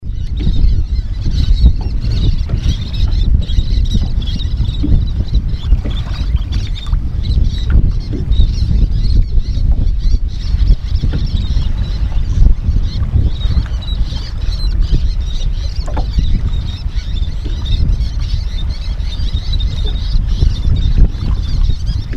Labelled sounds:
Least Tern (Sternula antillarum)
- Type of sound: flight call
- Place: Camp Bay Marine Park (Oakridge, Jose Santos Guardiola, Bay Islands), Honduras
- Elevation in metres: 0
- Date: 2014-06-07 08:00
- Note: Calls coming from a group of courting birds, about 25 pairs, at a small rocky islet